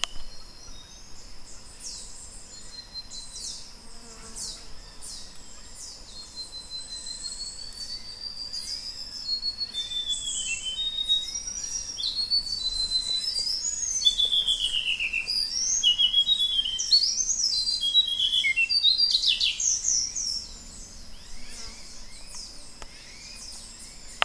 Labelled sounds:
White-browed Shortwing (Brachypteryx montana)
- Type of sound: song
- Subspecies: unknown
- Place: Lake Holon South Cotabato Mindanao, Philippines
- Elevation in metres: 1320
- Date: 2018-05-14 12:30